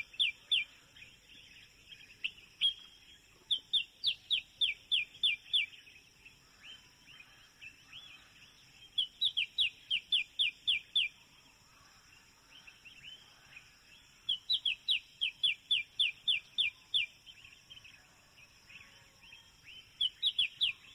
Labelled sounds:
Splendid Sunbird (Cinnyris coccinigastrus)
- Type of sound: song